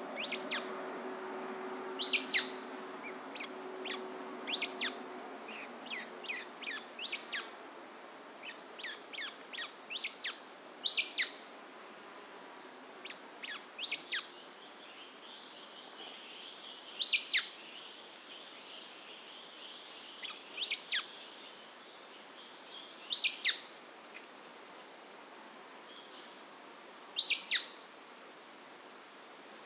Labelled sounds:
Sulphur-bellied Flycatcher (Myiodynastes luteiventris)
- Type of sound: call